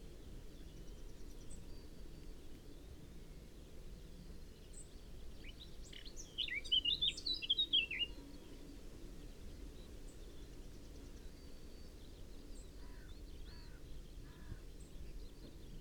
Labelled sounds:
Eurasian Blackcap (Sylvia atricapilla)
- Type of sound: song